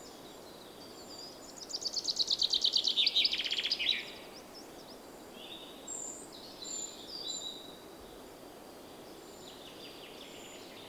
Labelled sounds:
Common Chaffinch (Fringilla coelebs)
- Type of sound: song